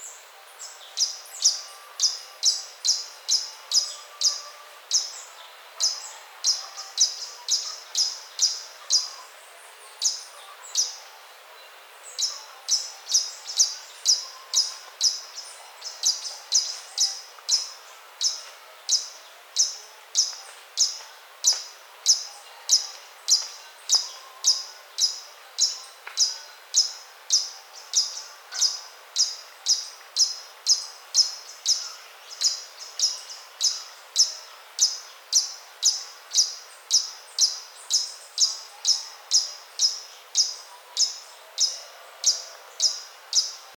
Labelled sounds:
Brown Violetear (Colibri delphinae)
- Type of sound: song